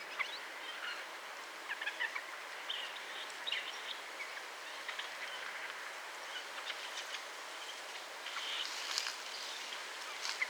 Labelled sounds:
Eurasian Jay (Garrulus glandarius)